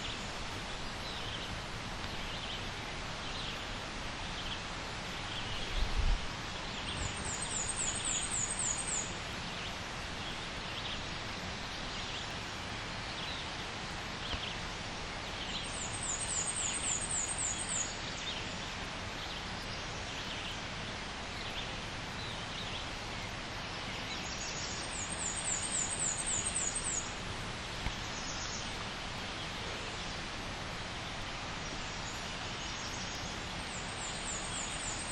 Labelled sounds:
Black-and-white Warbler (Mniotilta varia)
- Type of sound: song